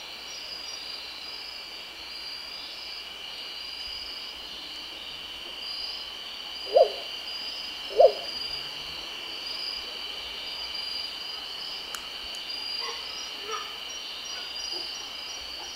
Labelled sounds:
Mottled Owl (Strix virgata)
- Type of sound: call